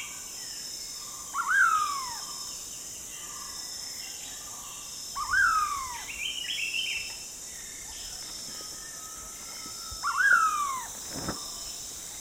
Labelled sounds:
Blue-headed Pitta (Hydrornis baudii)